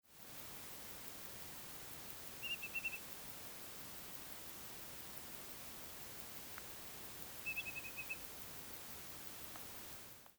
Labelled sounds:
Eurasian Whimbrel (Numenius phaeopus)
- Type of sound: nocturnal flight call
- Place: Isle of Skye Quarry, Holmfirth, West Yorkshire, England, United Kingdom
- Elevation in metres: 440
- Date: 2020-08-27 03:53